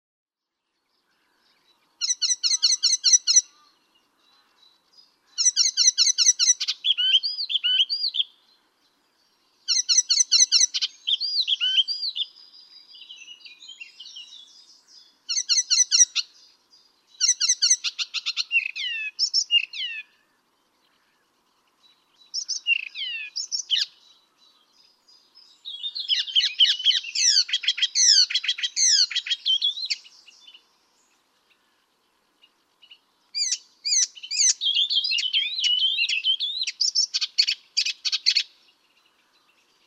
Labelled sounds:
Icterine Warbler (Hippolais icterina)
- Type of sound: song
- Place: Mechels Broek, Mechelen, Antwerpen, Belgium
- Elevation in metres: 0
- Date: 2020-05-31 07:30